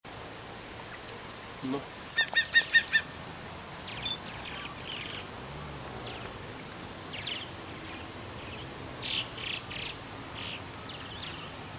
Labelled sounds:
Black-chested Buzzard-Eagle (Geranoaetus melanoleucus)
- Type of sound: song
- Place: Morro São João, Porto Nacional, Tocantins, Brazil
- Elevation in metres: 600
- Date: 2013-08-10 17:30